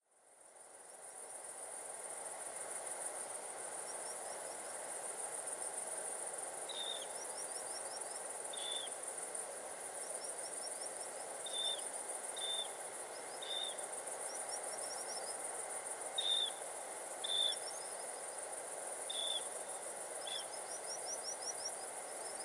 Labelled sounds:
Dunlin (Calidris alpina)
- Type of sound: nocturnal flight call
- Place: Landsort, Nynäshamn Municipality, Stockholms län, Sweden
- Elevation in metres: 10
- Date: 2021-08-17 02:30